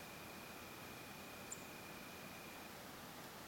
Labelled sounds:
Song Thrush (Turdus philomelos)
- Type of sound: nocturnal flight call
- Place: Camp de Túria (near Náquera), Valencia, Comunidad Valenciana, Spain
- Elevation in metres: 200
- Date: 2020-10-31 04:30